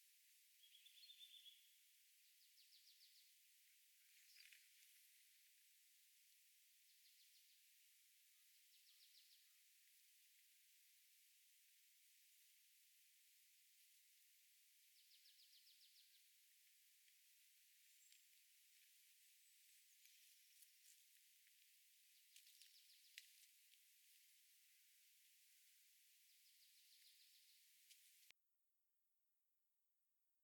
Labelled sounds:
Marsh Tit (Poecile palustris)
- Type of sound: song
- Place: Outrebois, Somme, Hauts-de-France, France
- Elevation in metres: 80
- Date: 2020-01-22 10:00
- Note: Record cut below 2500 hertz Song captured in a deciduous forest, in the middle of an agricultural site